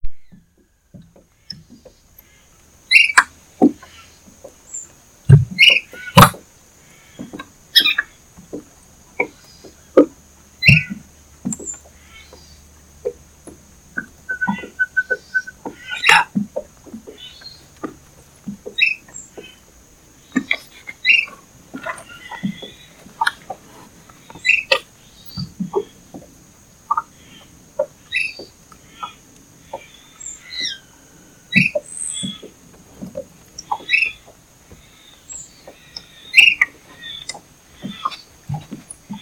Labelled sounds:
Short-crested Flycatcher (Myiarchus ferox)
- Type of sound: alarm call
- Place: Bella Unión - Artigas, Uruguay
- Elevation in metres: 40
- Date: 2016-03-13 17:30